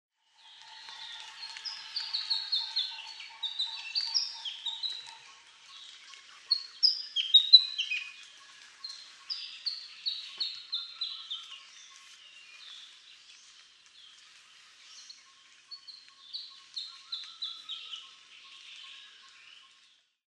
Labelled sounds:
Olive Sunbird (Cyanomitra olivacea)
- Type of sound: song
- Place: Dlinza Forest Nature Reserve, Kwazulu-Natal, South Africa
- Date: 2014-11-01 08:00